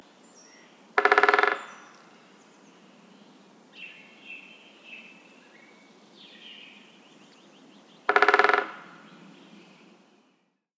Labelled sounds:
Great Spotted Woodpecker (Dendrocopos major)
- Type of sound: drumming
- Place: Corcelles-Cormondrèche, Boudry, Canton of Neuchâtel, Switzerland
- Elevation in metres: 700
- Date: 2014-03-09 12:00